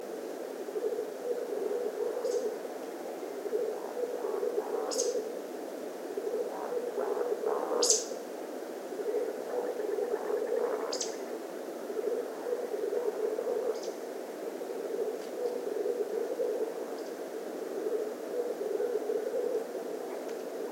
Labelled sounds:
Eurasian Woodcock (Scolopax rusticola)
- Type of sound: flight call
- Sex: male
- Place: Hansmyra, Straumsbukta, Norway
- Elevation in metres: 90
- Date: 2016-04-24 03:00
- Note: Zoom H5 Telinga stereo Overnight recording, mic placed 14 meter above ground level in spruce tree